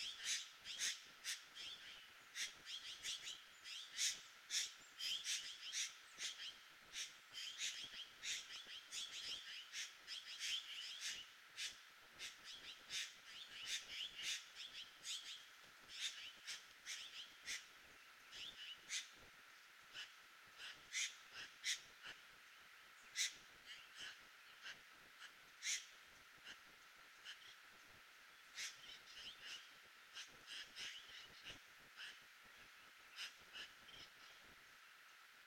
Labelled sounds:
Transvolcanic Jay (Aphelocoma ultramarina)